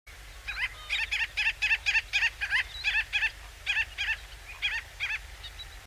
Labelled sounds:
Gull-billed Tern (Gelochelidon nilotica)
- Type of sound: flight call
- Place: salinas de bonanza, sanlúcar de barrameda, cádiz, andalucía, Spain
- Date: 2016-08-07